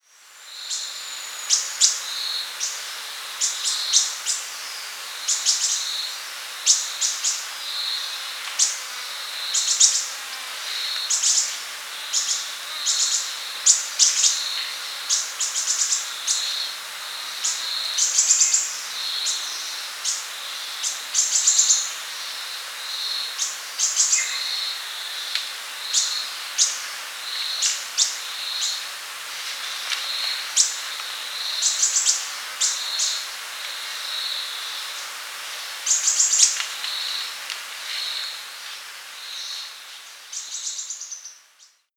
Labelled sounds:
Mrs. Gould's Sunbird (Aethopyga gouldiae)
- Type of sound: call
- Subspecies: dabryii
- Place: Wanautian Phayaphiphak, Khun Tan District, Chiang Rai, Thailand
- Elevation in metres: 1200
- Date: 2023-12-30 15:07